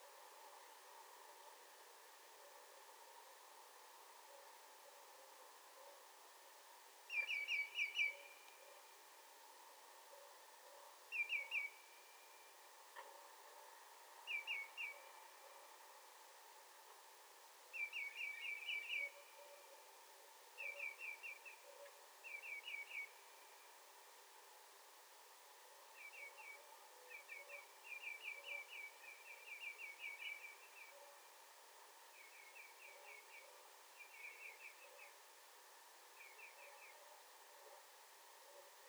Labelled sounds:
Common Greenshank (Tringa nebularia)
- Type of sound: nocturnal flight call